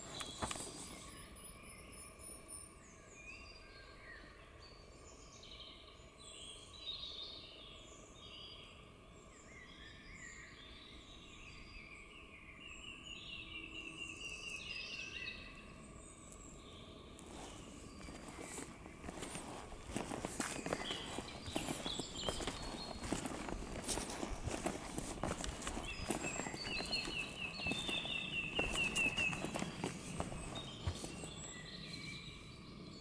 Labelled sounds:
Eurasian Blackcap (Sylvia atricapilla)